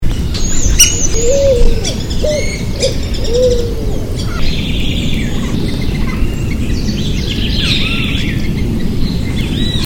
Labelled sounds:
Black-bellied Whistling Duck (Dendrocygna autumnalis)
- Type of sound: call
- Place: Parque Municipal Nove de Julho, São Paulo, SP, Brazil
- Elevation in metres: 760
- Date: 2009-11-02 08:00
- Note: into the palm